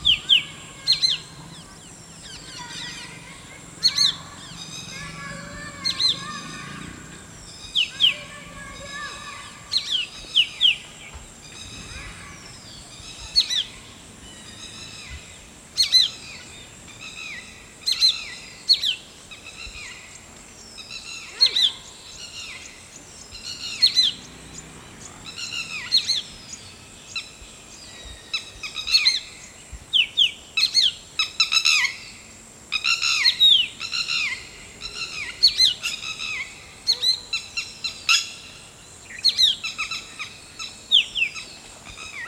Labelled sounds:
Black Drongo (Dicrurus macrocercus)
- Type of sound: call